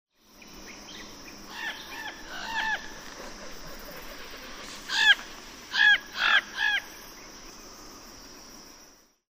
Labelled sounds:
White-necked Raven (Corvus albicollis)
- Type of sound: call
- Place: Buhoma, Bwindi Impenetrable Forest, Uganda
- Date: 2022-06-26 14:00